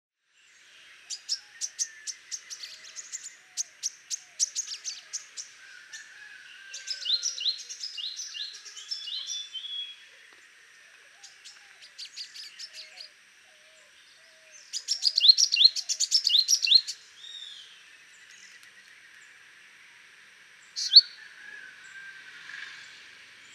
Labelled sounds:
Loten's Sunbird (Cinnyris lotenius)
- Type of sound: song
- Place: Kitulgala village area, Sri Lanka
- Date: 2016-03-22 6:00